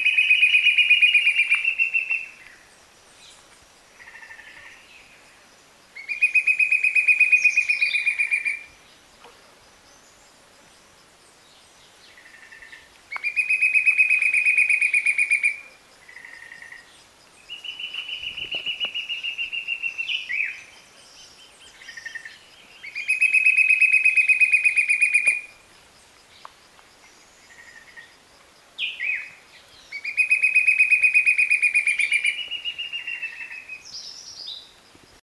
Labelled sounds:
Western Fire-eye (Pyriglena maura)
- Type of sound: song